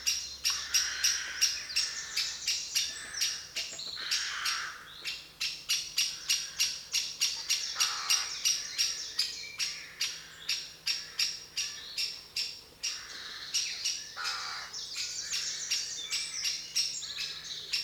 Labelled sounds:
Great Spotted Woodpecker (Dendrocopos major)
- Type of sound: call, drumming
- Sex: female, male
- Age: juvenile
- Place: Ryedale District (near West Heslerton), North Yorkshire, England, United Kingdom
- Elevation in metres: 170
- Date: 2014-06-13 05:55
- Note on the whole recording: Great spotted woodpecker calls and drumming ... close to a nest site ... not filtered ... binaural dummy head